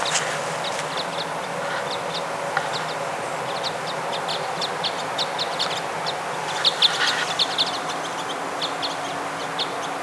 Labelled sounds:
Red Crossbill (Loxia curvirostra)
- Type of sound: flight call
- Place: Ellensburg, Kittitas County, Washington, United States
- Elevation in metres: 480
- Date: 2018-01-14 13:00
- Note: Feeding on ornamental Spruces (Picea pungens). The flock was disturbed by something (as was nearby Red-breasted Nuthatches) and they circled for about a minute before returning to feeding. The recording was made on an Olympus LS10 linear PCM microphone and was high-pass filtered at 1000 Hz with 12 dB/Hz roll-off to eliminate the noise of ventilation from a nearby building. The recording was then normalized so that the maximum volume was -1 dB